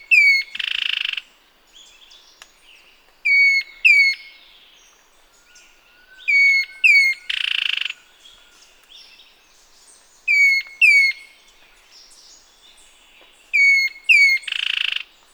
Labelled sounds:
Eastern Woodhaunter (Automolus subulatus)
- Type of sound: song